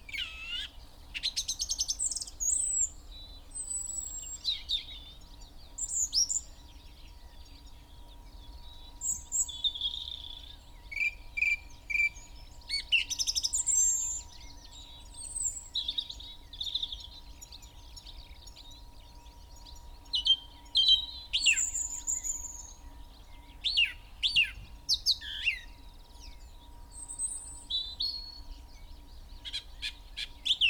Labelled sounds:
Song Thrush (Turdus philomelos)
- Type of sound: song